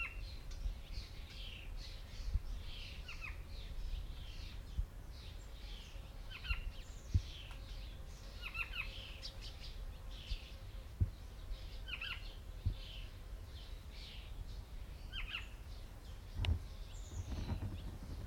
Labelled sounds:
Eurasian Golden Oriole (Oriolus oriolus)